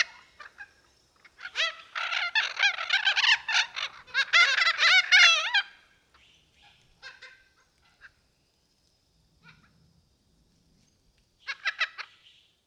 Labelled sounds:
Maroon-fronted Parrot (Rhynchopsitta terrisi)
- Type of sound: call